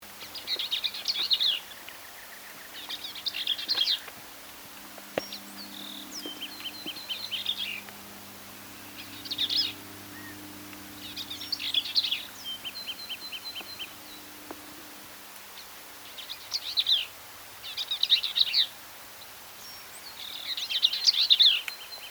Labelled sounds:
Bell's Vireo (Vireo bellii)
- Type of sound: song
- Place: Warm Springs Natural Area, Clark County, Nevada, United States
- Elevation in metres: 550
- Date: 2018-04-15 10:30